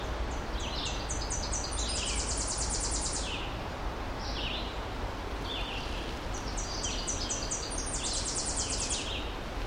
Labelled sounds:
Tennessee Warbler (Leiothlypis peregrina)
- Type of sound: song
- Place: Châteauguay, Canada
- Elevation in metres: 30
- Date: 2015-05-20 10:00